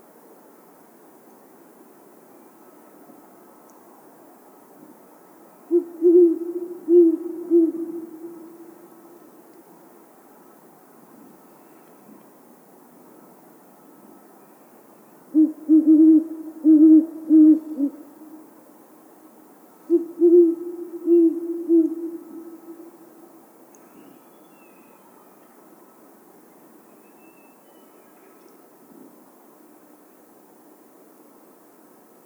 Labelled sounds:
Great Horned Owl (Bubo virginianus)